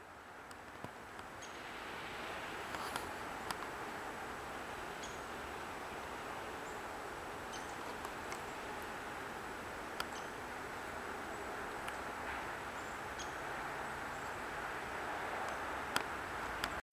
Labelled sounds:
Hairy Woodpecker (Leuconotopicus villosus)
- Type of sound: call
- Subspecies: villosus
- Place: Massachusetts (near Concord), Middlesex County, Massachusetts, United States
- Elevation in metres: 50
- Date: 2017-01-19 13:30